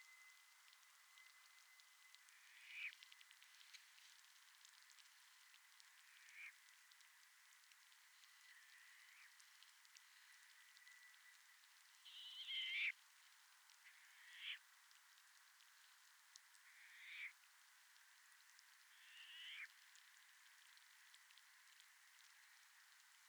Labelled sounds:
Short-eared Owl (Asio flammeus)